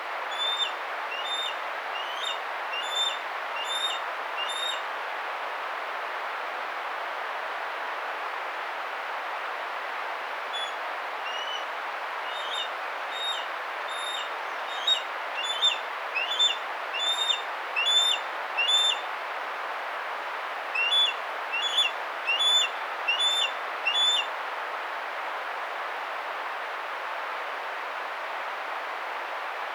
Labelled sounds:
Harris's Hawk (Parabuteo unicinctus)